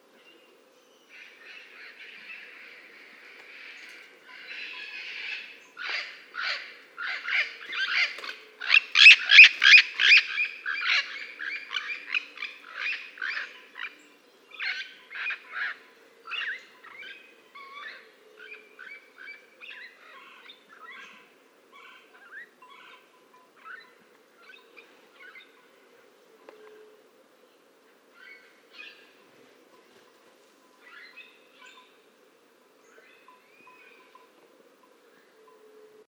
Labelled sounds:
Lilac-crowned Amazon (Amazona finschi)
- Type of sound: call